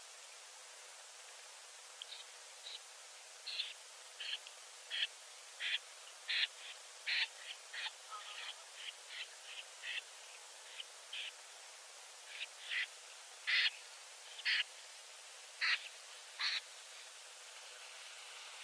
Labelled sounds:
Common Snipe (Gallinago gallinago)
- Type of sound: call